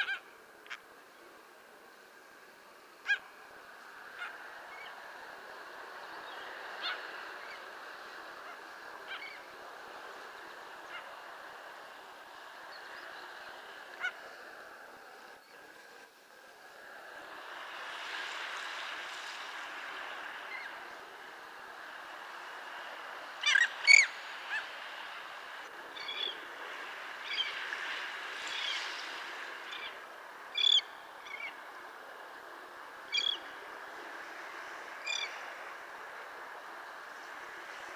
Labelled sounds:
Royal Tern (Thalasseus maximus)
- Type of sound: call